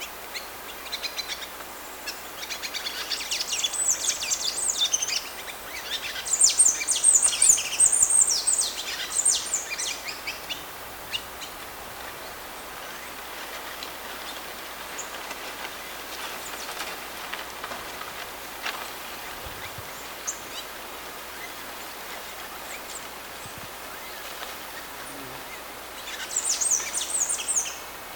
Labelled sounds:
Palm Tanager (Thraupis palmarum)
- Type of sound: song
- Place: Parque Regional Barbas-Bremen, Filandia, Quindio. Sector Barbas, Colombia
- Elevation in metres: 1900
- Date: 2007-12-02 11:15
- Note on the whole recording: OHM12B 0839